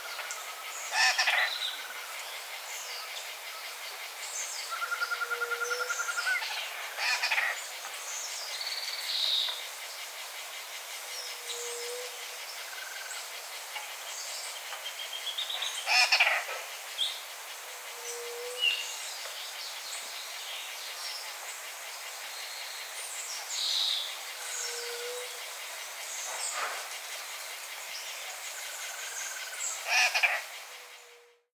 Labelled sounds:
Squirrel Cuckoo (Piaya cayana)
- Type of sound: call
- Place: Mana Dulce, Cundinamarca, Colombia
- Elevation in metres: 380
- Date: 2020-03-28 10:30